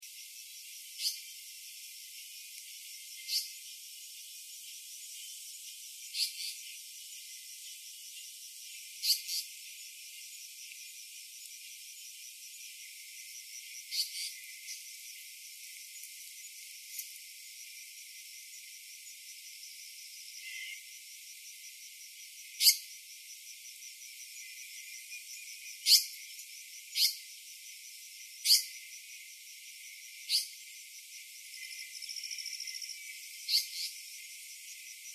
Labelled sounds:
Indian Paradise Flycatcher (Terpsiphone paradisi)
- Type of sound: call
- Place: Kalapet, Villupuram, Tamil Nadu, India
- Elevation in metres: 30
- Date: 2014-09-09 06:30
- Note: Was the recording modified significantly? Yes, audio filtered below 2K to remove sound of a nearby excavator. Habitat: Degraded Scrub land